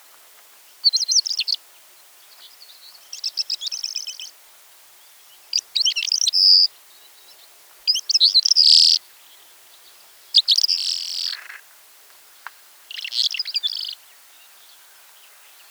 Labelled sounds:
Calandra Lark (Melanocorypha calandra)
- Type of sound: song
- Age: adult
- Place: Altiplano (near Yecla), Murcia, Región de Murcia, Spain
- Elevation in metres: 600
- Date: 2022-03-28 12:30
- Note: Part of XC833018 in same area as Calandra Lark, dry and stony agro fields